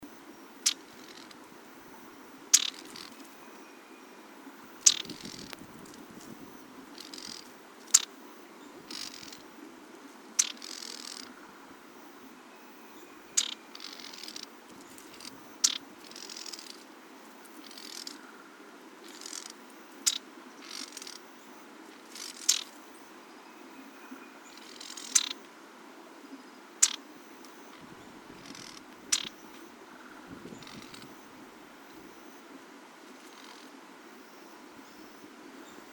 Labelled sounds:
Bahia Spinetail (Synallaxis cinerea)
- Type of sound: call, two different calls
- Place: Boa Nova, BA - wet forest, Brazil
- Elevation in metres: 700
- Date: 2002-07-23 17:09
- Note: in thick undergrowth beside track to wet forest - 2 birds